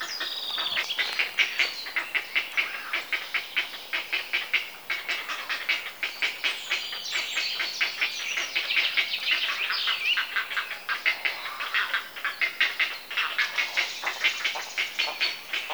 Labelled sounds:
Grey Heron (Ardea cinerea)